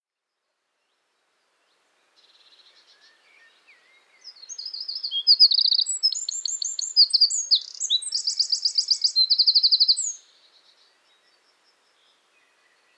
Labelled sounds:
Eurasian Wren (Troglodytes troglodytes)
- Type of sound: song
- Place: Suureranna küla (near Suureranna), Hiiumaa vald, Hiiu maakond, Estonia
- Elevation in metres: 10
- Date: 2022-05-05 05:00